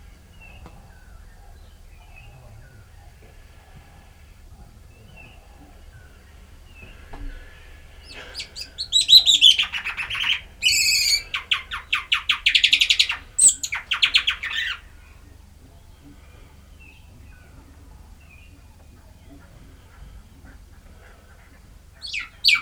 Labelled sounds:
White-browed Sparrow-Weaver (Plocepasser mahali)
- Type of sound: song